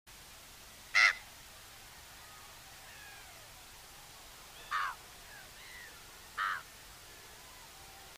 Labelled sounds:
Slender-billed Gull (Chroicocephalus genei)
- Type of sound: call
- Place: salinas de bonanza, sanlúcar de barrameda, cádiz, andalucía, Spain
- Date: 2016-08-07